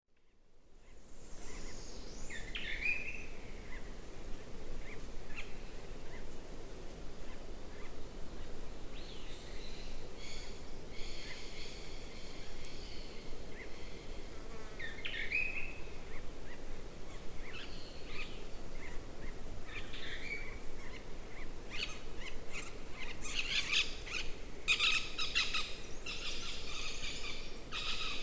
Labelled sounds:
Ochre-marked Parakeet (Pyrrhura cruentata)
- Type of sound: song
- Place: Poções, State of Bahia, Brazil
- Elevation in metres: 1000
- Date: 2020-09-26 12:02